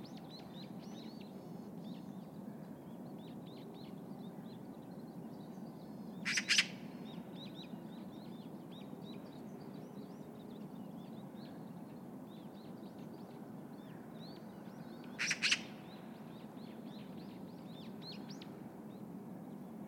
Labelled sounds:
Oriental Magpie (Pica serica)
- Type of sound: call